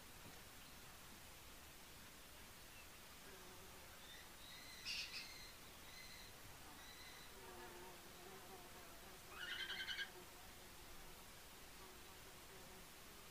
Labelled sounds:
Lesser Kestrel (Falco naumanni)